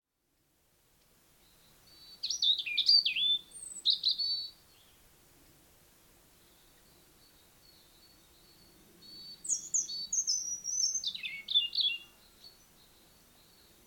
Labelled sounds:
European Robin (Erithacus rubecula)
- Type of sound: song
- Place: Baix Camp (near Alforja), Tarragona, Catalunya, Spain
- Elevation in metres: 750
- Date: 2022-06-12 11:30